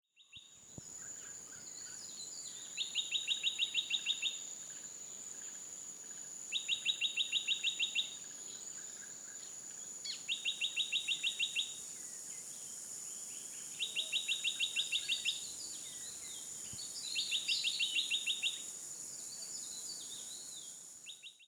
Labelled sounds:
Gosling's Apalis (Apalis goslingi)
- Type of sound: call
- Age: adult
- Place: Djomo, Bayanga, Sangha-Mbare, Central African Republic
- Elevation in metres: 380
- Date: 2020-12-19 16:30